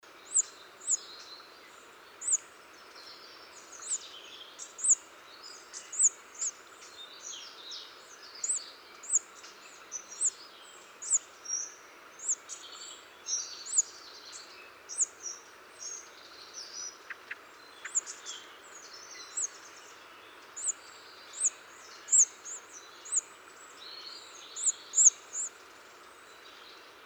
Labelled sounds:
Hawfinch (Coccothraustes coccothraustes)
- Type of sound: call
- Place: El Baix Llobregat (near Abrera), Barcelona, Catalunya, Spain
- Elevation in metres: 90
- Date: 2018-02-12 08:30